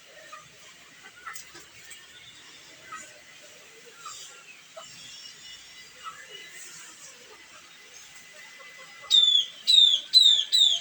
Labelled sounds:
Southern Beardless Tyrannulet (Camptostoma obsoletum)